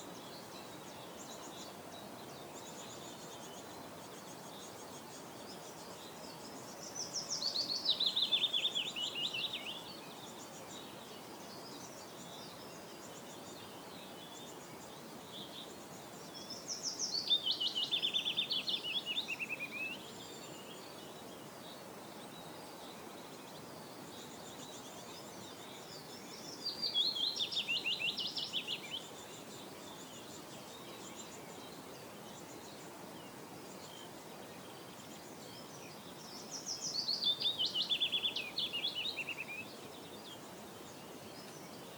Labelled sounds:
Willow Warbler (Phylloscopus trochilus)
- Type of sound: song